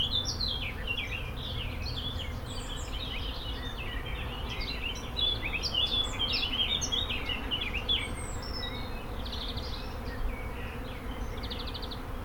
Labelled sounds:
Eurasian Blackcap (Sylvia atricapilla)
- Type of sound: song
- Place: Trento (near Sopramonte), Trentino, Trentino-Alto Adige, Italy
- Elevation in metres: 600
- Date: 2021-04-22 12:40